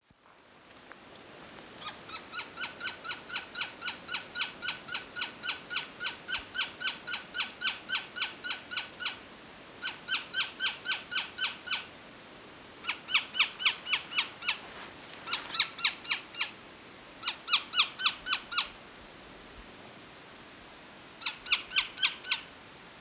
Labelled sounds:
Gila Woodpecker (Melanerpes uropygialis)
- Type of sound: call
- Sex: female, male
- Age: adult
- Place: Patagonia Lake SP, Santa Cruz Co., Arizona, United States
- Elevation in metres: 1200
- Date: 2021-01-15 10:23
- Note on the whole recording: Male calling toward a female, male flew over to same tree, at the end of recording :32 you can hear the female respond